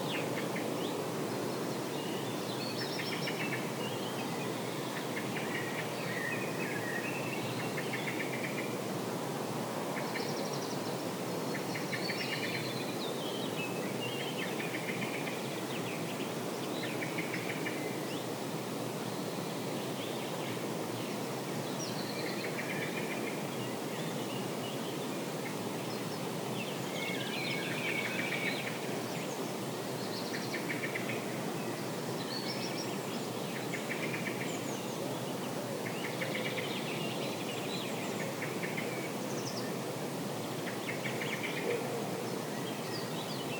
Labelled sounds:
Common Blackbird (Turdus merula)
- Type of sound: alarm call